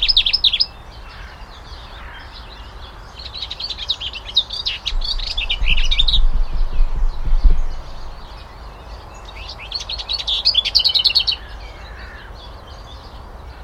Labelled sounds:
Lesser Whitethroat (Curruca curruca)
- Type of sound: song